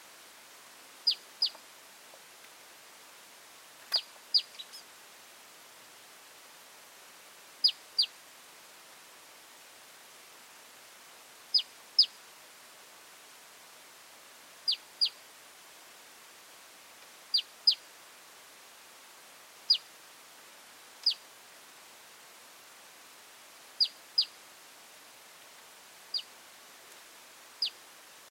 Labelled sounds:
Malachite Sunbird (Nectarinia famosa)
- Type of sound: call
- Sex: male
- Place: Port Alfred, Western District, Eastern Cape, South Africa
- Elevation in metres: 240
- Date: 2019-04-13 11:30
- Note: Young male in eclipse plumage calling from a dry twig on top of a bush near a stand of Leonotis flowers in autumn